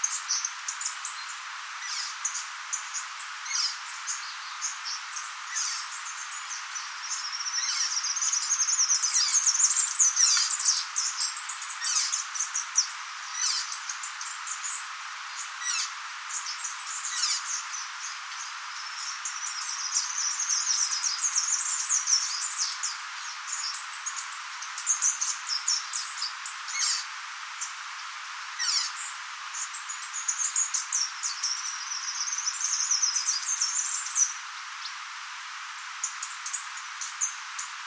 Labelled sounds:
Three-striped Warbler (Basileuterus tristriatus)
- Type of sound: song